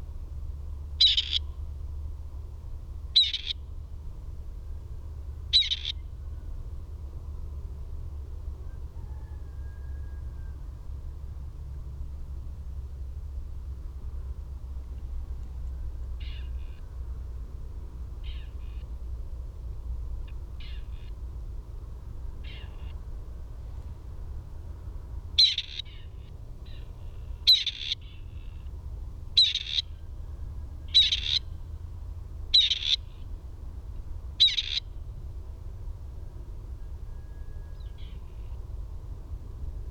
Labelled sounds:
Grey Partridge (Perdix perdix)
- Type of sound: call